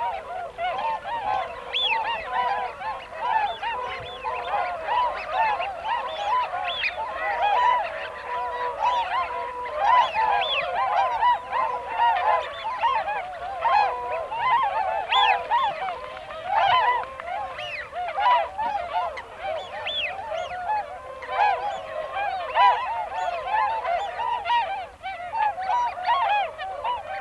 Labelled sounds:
Tundra Swan (Cygnus columbianus)
- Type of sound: call